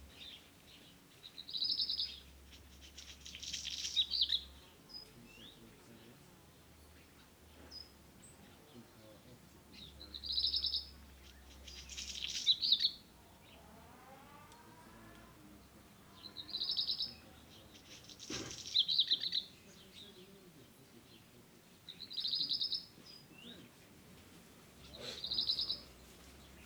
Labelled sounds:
Black Redstart (Phoenicurus ochruros)
- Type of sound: song
- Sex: male
- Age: adult
- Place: Gmina Krzemieniewo (near Bojanice), Powiat leszczyński, Wielkopolskie, Poland
- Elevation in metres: 100
- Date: 2023-08-27 10:20
- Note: Small old orchard in a small village. Bird singing from a rooftop. No edit. The same bird as on XC857225 and XC 857226